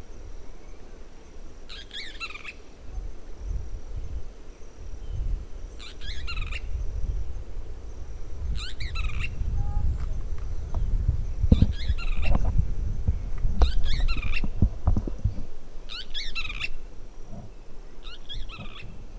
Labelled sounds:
Boat-billed Flycatcher (Megarynchus pitangua)
- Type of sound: song